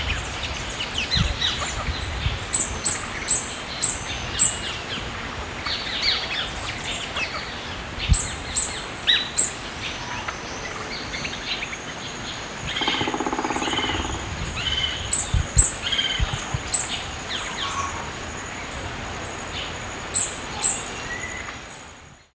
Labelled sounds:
Blue-chested Hummingbird (Polyerata amabilis)
- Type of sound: call